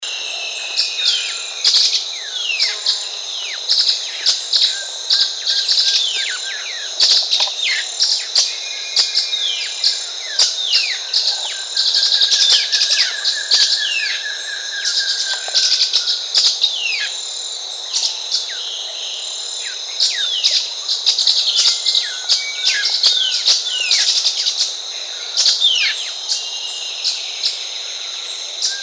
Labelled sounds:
Dot-winged Antwren (Microrhopias quixensis)
- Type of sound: call
- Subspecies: quixensis
- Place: PNN Amacaycau, Leticia, Amazonas, Colombia
- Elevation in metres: 110